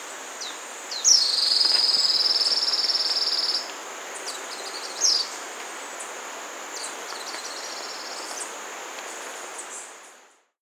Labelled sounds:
Foothill Elaenia (Myiopagis olallai)
- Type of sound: call
- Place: Reserva Natural La Isla Escondida, Orito, Putumayo, Colombia
- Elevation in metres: 850
- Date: 2020-12-11 08:00
- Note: same as XC608234